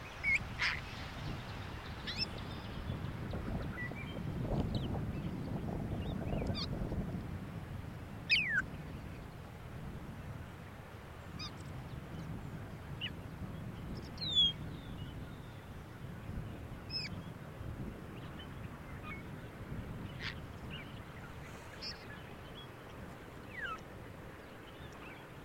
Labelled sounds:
Grey Parrot (Psittacus erithacus)
- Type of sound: flight call
- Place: Nyonié, Estuaire, Gabon
- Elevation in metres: 10
- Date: 2019-08-31 08:30
- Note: Three birds flying along the seaside